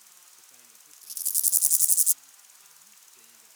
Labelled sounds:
Meadow Grasshopper (Pseudochorthippus parallelus)
- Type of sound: calling song
- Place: Arrondissement de Gap (near Orcières), Hautes-Alpes, Provence-Alpes-Côte d'Azur, France
- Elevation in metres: 1600
- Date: 2021-08-11 19:00